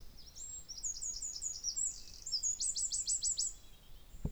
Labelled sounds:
Eurasian Wren (Troglodytes troglodytes)
- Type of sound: song
- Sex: male
- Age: adult
- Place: Ribeira de São Cristovão, Portugal
- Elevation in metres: 60
- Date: 2023-03-18 07:55